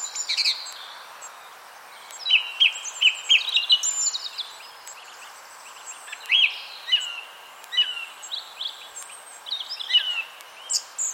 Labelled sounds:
Song Thrush (Turdus philomelos)
- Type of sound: song